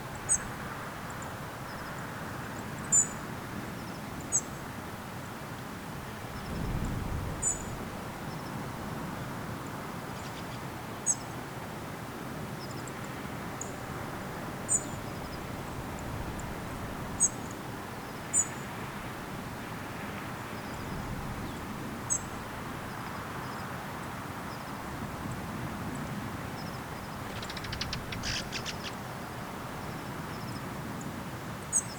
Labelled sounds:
European Robin (Erithacus rubecula)
- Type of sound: call